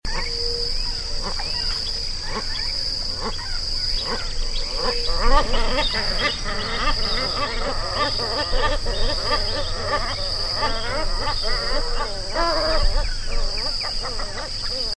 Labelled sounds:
Orinoco Goose (Neochen jubata)
- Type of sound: call
- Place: rio Araguaia, Parque Estadual do Cantão, Pium, Tocantins, Brazil
- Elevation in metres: 160
- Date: 2006-09-05 09:00